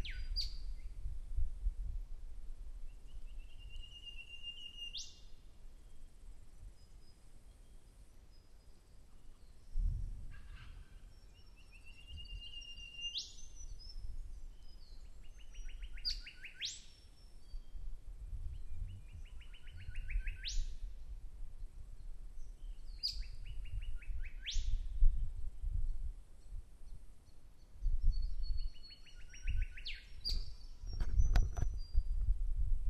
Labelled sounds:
Australian Golden Whistler (Pachycephala pectoralis)
- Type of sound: song